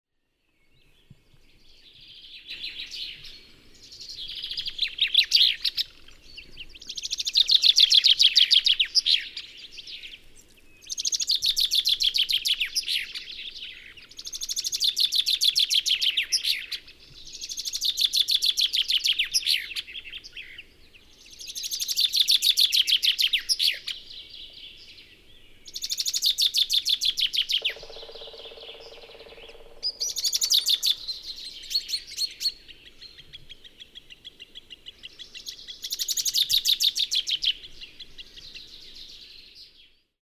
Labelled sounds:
Common Chaffinch (Fringilla coelebs)
- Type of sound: song
- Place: Mõniste Parish, Võru maakond, Estonia
- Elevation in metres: 90
- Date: 2015-04-12 07:30
- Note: As two males were in close distance, one of them started to sing with short pauses between phrases